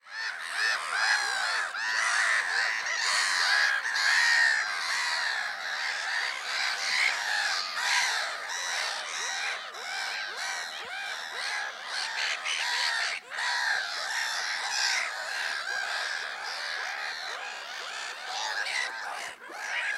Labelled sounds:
Black-headed Gull (Chroicocephalus ridibundus)
- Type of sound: call
- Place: Fingringhoe Wick, United Kingdom
- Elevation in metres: 20
- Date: 2017-06-02 11:00